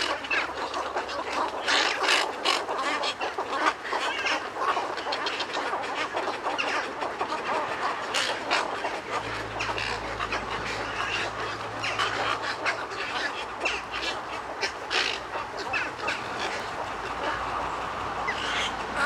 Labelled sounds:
Western Cattle Egret (Bubulcus ibis)